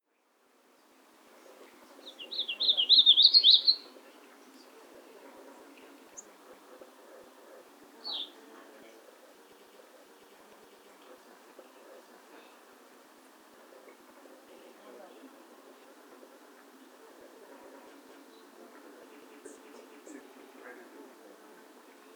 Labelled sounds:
Painted Whitestart (Myioborus pictus)
- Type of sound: song
- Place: Gila National Forest (near Winston), Sierra County, New Mexico, United States
- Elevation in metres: 2300
- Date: 2019-08-25 9:24
- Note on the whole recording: (Recorded with Marantz PMD 661, Sennheiser ME66 short shotgun microphone)